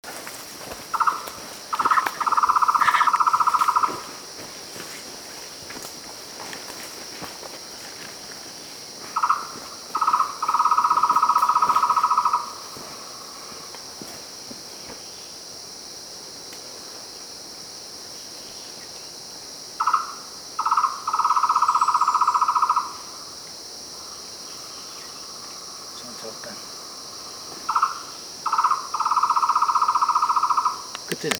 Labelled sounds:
Flame-fronted Barbet (Psilopogon armillaris)
- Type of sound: song
- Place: Kaligua, Kabupaten Brebes, Jawa Tengah, Indonesia
- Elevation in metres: 1500
- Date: 2016-09-18 13:00